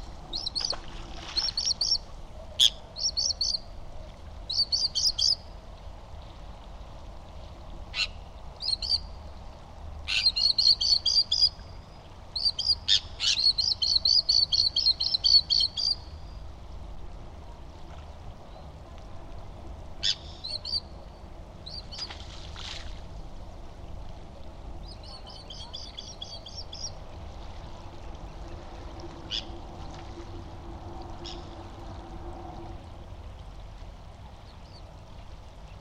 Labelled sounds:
Sandwich Tern (Thalasseus sandvicensis)